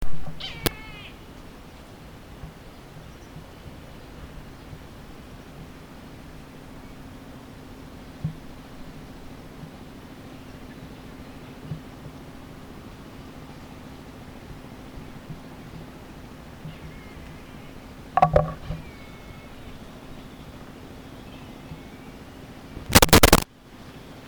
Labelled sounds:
Brahminy Kite (Haliastur indus)
- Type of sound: call
- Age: adult
- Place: Mohnyin (near Hepu), Mohnyin, Kachin, Myanmar
- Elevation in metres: 170
- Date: 2019-01-13 11:00